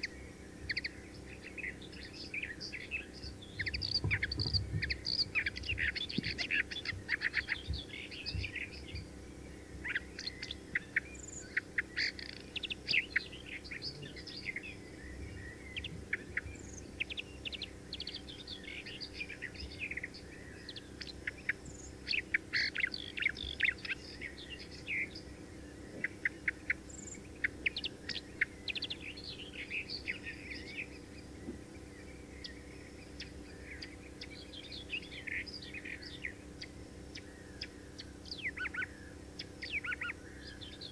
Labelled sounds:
Marsh Warbler (Acrocephalus palustris)
- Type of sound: song